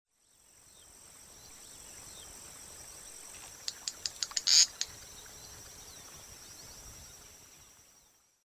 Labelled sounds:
Wren-like Rushbird (Phleocryptes melanops)
- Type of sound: call
- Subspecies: melanops
- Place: Estancia La Verdosa (San Enrique), Partido de 25 de Mayo, Buenos Aires, Argentina., Argentina
- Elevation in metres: 50
- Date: 2001-10-20